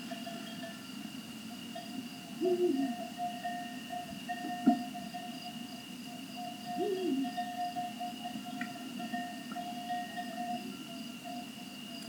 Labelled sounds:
Eurasian Eagle-Owl (Bubo bubo)
- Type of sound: call
- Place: Finca Suertetierra, Spain
- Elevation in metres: 110
- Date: 2020-09-22 03:30